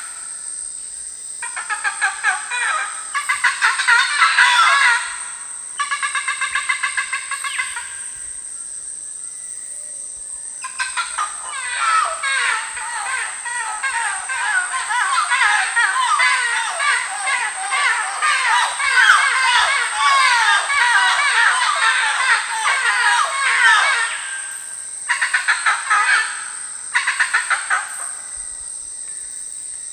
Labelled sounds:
Red-throated Caracara (Ibycter americanus)
- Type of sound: call